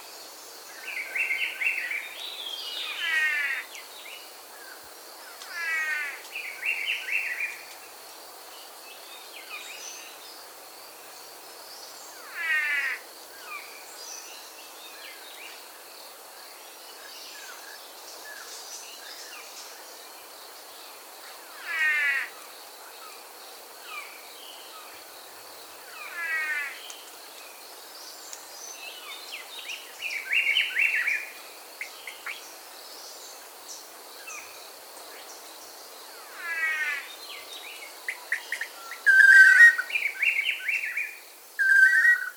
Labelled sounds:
Long-tailed Manakin (Chiroxiphia linearis)